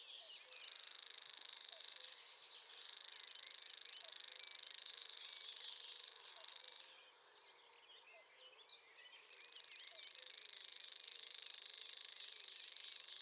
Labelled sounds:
Common Grasshopper Warbler (Locustella naevia)